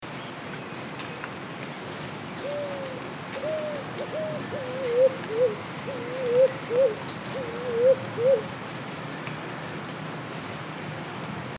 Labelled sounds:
Black-naped Fruit Dove (Ptilinopus melanospilus)
- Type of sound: song
- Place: Km 70, Lewa-Waikabubak Hwy, Sumba, Indonesia
- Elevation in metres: 500
- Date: 2012-08-11 06:20